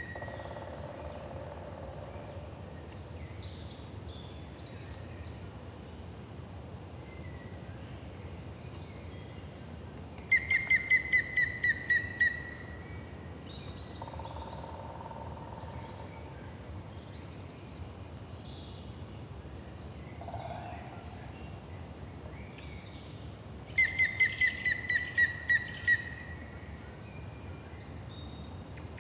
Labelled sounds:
Grey-headed Woodpecker (Picus canus)
- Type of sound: song